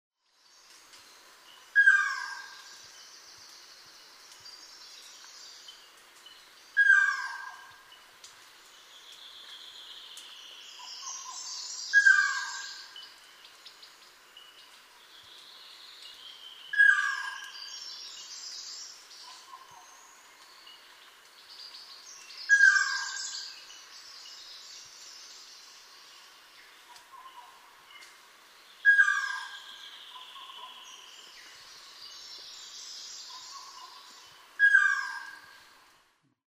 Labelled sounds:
Red-breasted Coua (Coua serriana)
- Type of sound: call
- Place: Andasibe-Mantadia National Park, Toamasina, Madagascar
- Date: 2012-10-25 09:00